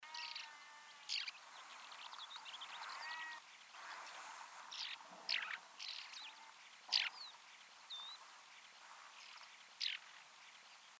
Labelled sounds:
Turkestan Short-toed Lark (Alaudala heinei)
- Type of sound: flight call
- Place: سكاكا, منطقة الجوف NNE of Al Shalbub Sakaka, Saudi Arabia
- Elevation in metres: 700
- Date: 2021-12-10 09:06